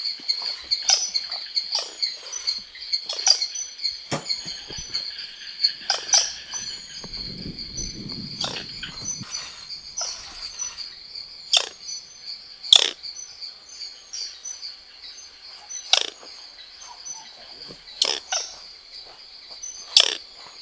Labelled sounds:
Blue Coua (Coua caerulea)
- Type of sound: alarm call